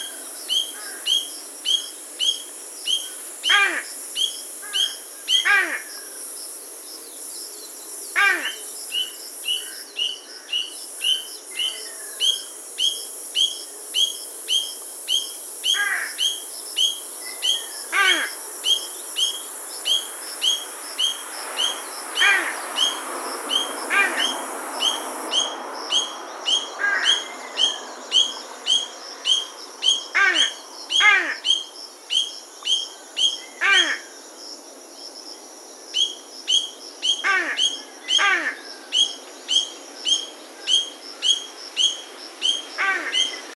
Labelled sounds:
Large-billed Crow (Corvus macrorhynchos)
- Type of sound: call